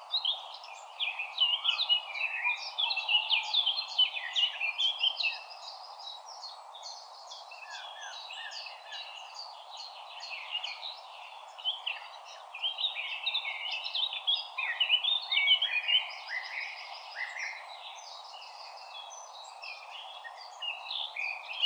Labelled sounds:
Eurasian Blackcap (Sylvia atricapilla)
- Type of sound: song